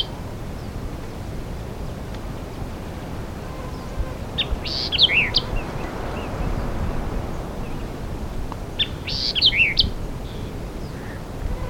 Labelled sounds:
White-eyed Vireo (Vireo griseus)
- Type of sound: song